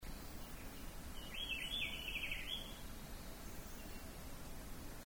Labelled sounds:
Black-ringed White-eye (Zosterops anomalus)
- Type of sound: song
- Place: Sulawesi: nr Molino, Lompobattang Mts, Indonesia
- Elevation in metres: 1250
- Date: 2011-08-27 09:30
- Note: Perched above my head and originally ID as Z. montanus but song is clearly not that